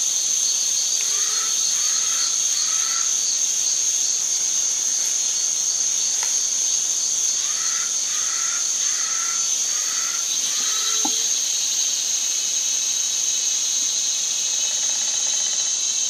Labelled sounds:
Golden-green Woodpecker (Piculus chrysochloros)
- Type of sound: call, drumming, song
- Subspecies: laemostictus
- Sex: male
- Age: adult
- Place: Taquaral de Goiás, Taquaral de Goiás, Goiás, Brazil
- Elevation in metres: 750
- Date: 2023-08-17 10:35
- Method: in the hand